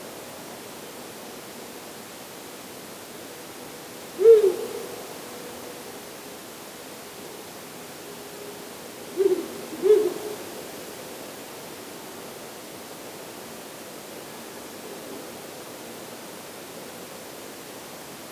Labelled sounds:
Ural Owl (Strix uralensis)
- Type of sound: duet